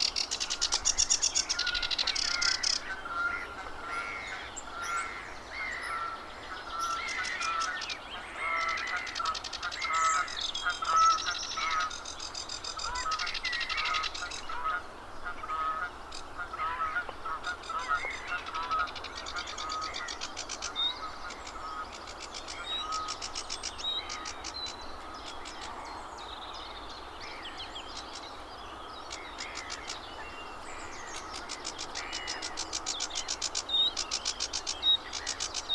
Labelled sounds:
Sedge Warbler (Acrocephalus schoenobaenus)
- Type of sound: song